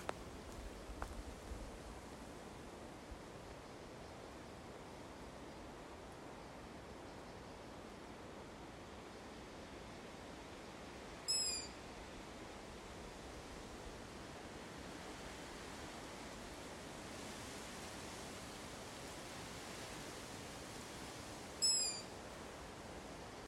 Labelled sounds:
Long-eared Owl (Asio otus)
- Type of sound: begging call